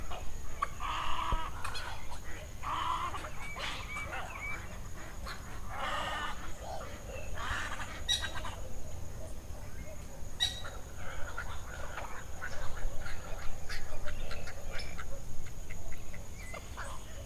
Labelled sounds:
Snowy Egret (Egretta thula)
- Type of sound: call
- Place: Rio João Mendes, Niterói, Rio de Janeiro, Brazil
- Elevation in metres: 0
- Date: 2019-10-07 08:20
- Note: Birds at nest